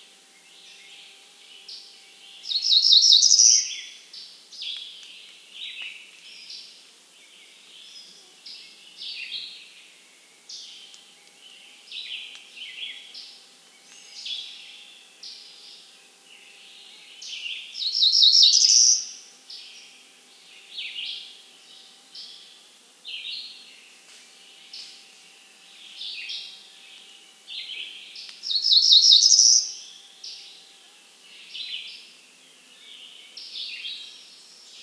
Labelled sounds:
Cerulean Warbler (Setophaga cerulea)
- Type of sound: song